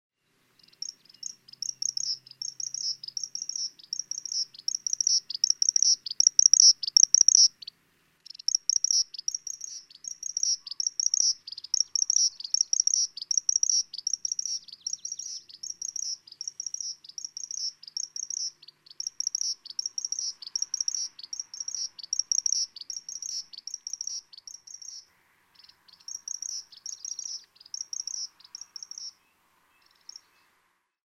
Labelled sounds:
Spotted Bush Warbler (Locustella thoracica)
- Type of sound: song
- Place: Beishan National Forest Park, Qinghai, China
- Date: 2019-07-06 06:30